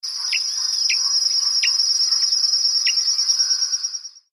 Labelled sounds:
Marsh Antwren (Formicivora acutirostris)
- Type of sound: call
- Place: Biritiba-Mirim, Biritiba-Mirim, São Paulo, Brazil
- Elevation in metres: 750
- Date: 2015-12-05 09:00